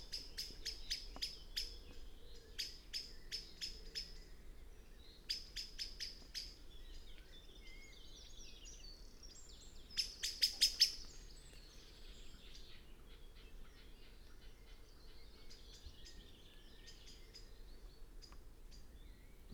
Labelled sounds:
Common Blackbird (Turdus merula)
- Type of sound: alarm call, call
- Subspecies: merula
- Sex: male
- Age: adult
- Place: Ryedale District (near West Lutton), North Yorkshire, England, United Kingdom
- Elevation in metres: 90
- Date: 2022-05-17 07:01